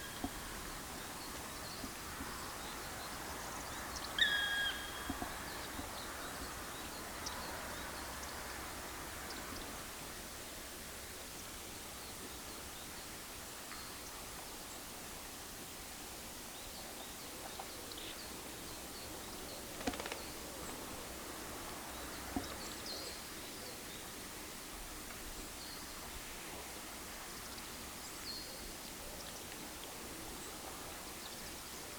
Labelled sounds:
Black Woodpecker (Dryocopus martius)